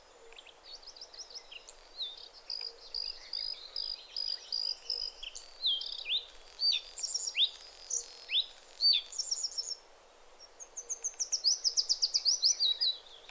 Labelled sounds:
Bluethroat (Luscinia svecica)
- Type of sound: song